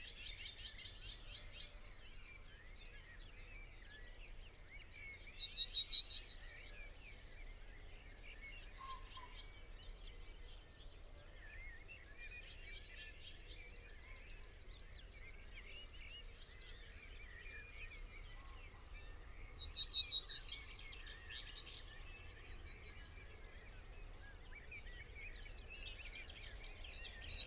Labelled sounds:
Yellowhammer (Emberiza citrinella)
- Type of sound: song